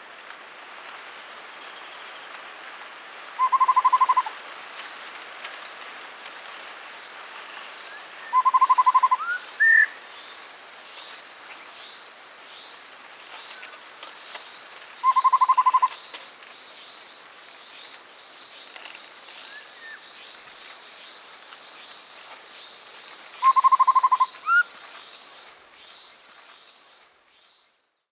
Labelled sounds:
White-browed Scimitar Babbler (Pomatorhinus schisticeps)